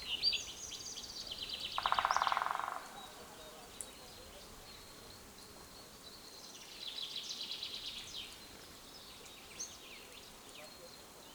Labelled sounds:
Great Spotted Woodpecker (Dendrocopos major)
- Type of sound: drumming